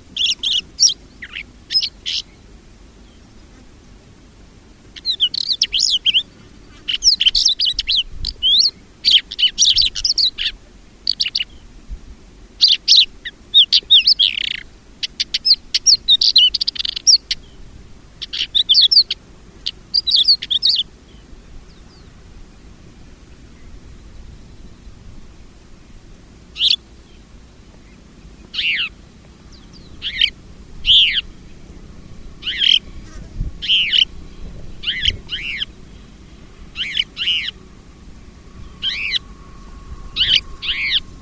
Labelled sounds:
Sykes's Lark (Galerida deva)
- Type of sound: song